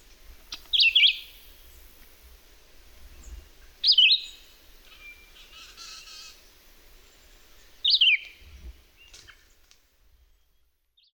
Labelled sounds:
Red-eyed Vireo (Vireo olivaceus)